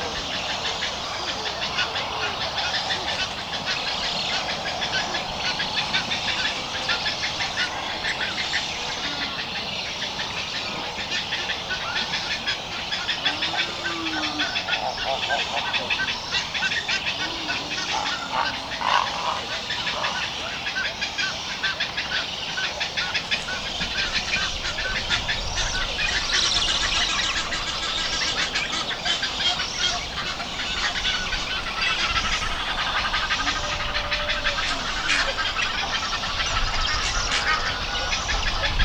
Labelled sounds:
Black-headed Heron (Ardea melanocephala)
- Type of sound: begging call